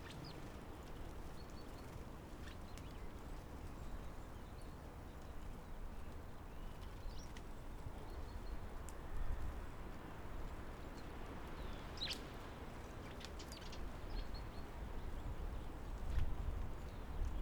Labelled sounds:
Eurasian Tree Sparrow (Passer montanus)
- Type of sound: call